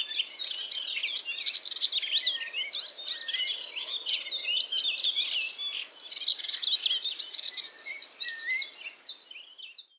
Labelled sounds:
Melodious Warbler (Hippolais polyglotta)
- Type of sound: song